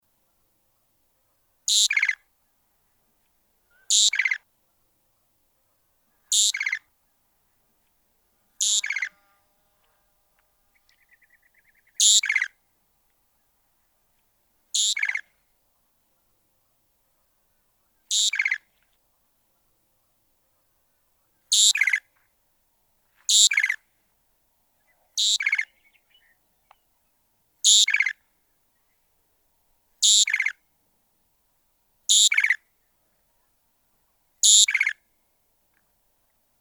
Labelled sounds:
Loggerhead Shrike (Lanius ludovicianus)
- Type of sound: song
- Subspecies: gambeli
- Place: Highline Lake State Park, Mesa Co., Colorado, United States
- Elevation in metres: 1300
- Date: 2011-04-27 11:00